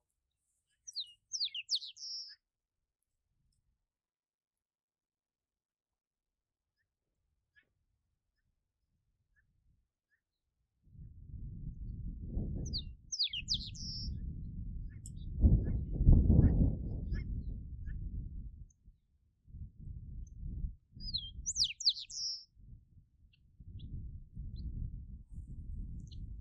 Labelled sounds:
Eastern Meadowlark (Sturnella magna)
- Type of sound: song
- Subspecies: hippocrepis
- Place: El Rosario, Puerto Esperanza, Viñales, Pinar del Río, Cuba
- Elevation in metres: 10
- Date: 2021-03-15 17:00